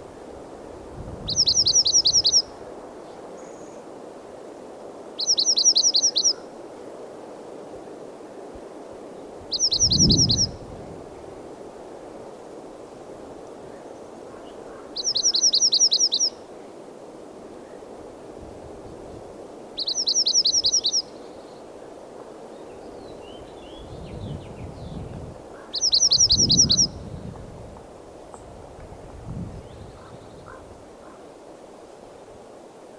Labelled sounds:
Dark-eyed Junco (Junco hyemalis)
- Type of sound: song